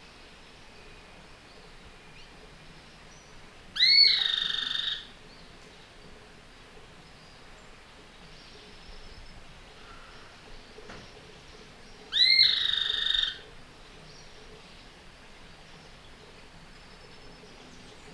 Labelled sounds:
Cliff Flycatcher (Hirundinea ferruginea)
- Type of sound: song